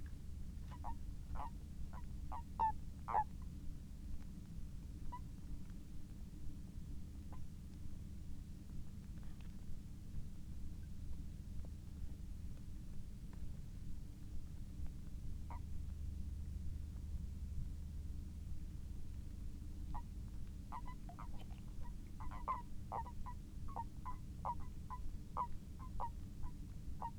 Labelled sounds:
Common Toad (Bufo bufo)
- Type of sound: advertisement call